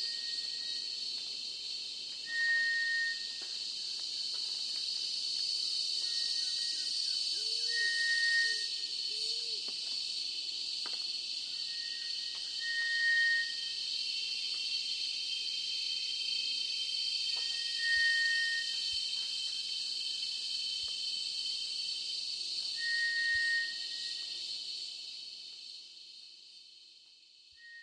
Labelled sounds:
Cinereous Tinamou (Crypturellus cinereus)
- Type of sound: song